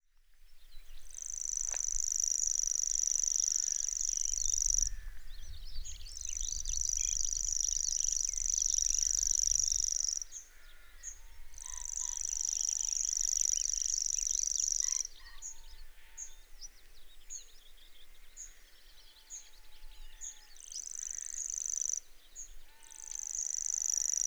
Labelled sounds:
Common Grasshopper Warbler (Locustella naevia)
- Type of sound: song
- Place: Whitesands (near St Davids), Pembrokeshire, Wales, United Kingdom
- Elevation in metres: 40
- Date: 2022-06-15 07:25